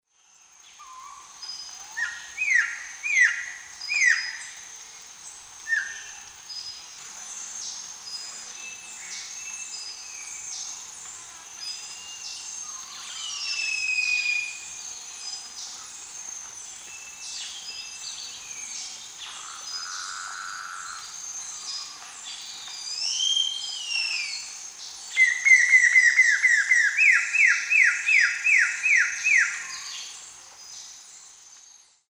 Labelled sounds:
Scarlet-rumped Cacique (Cacicus microrhynchus)
- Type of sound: song
- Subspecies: pacificus
- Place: Los Ríos: 'Río Palenque Science Center', Ecuador
- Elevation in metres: 200